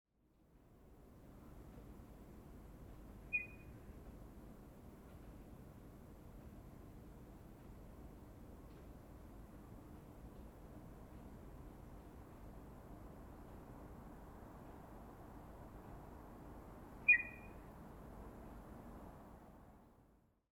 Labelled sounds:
Striated Heron (Butorides striata)
- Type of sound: nocturnal flight call
- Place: Tianlin Community, Shanghai, China
- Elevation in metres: 10
- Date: 2022-06-07 00:26